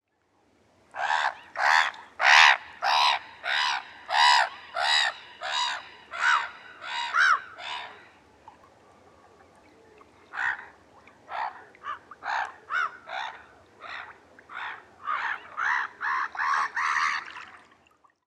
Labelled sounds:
Black-headed Gull (Chroicocephalus ridibundus)
- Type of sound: call
- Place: Bådahällan, Umeå Municipality, Västerbotten County, Sweden
- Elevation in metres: 0
- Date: 2023-04-20 16:00